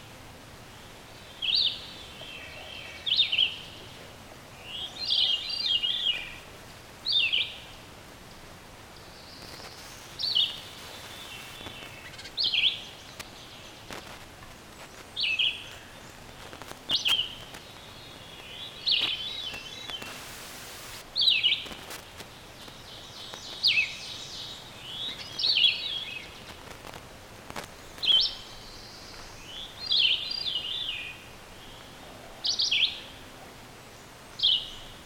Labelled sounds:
Veery (Catharus fuscescens)
- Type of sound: song